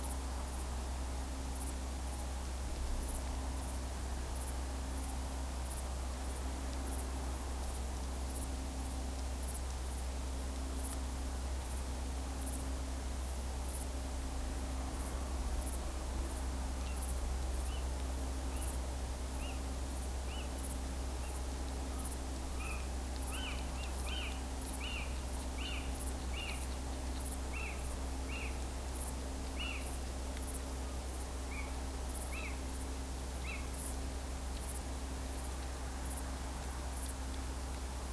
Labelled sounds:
Little Owl (Athene noctua)
- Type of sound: call